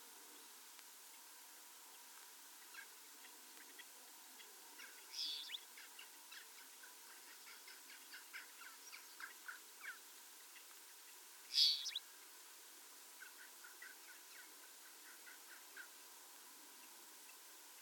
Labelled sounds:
Northern Wheatear (Oenanthe oenanthe)